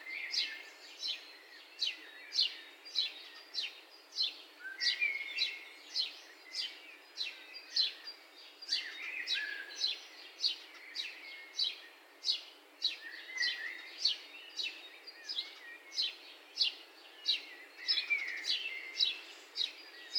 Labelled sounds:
House Sparrow (Passer domesticus)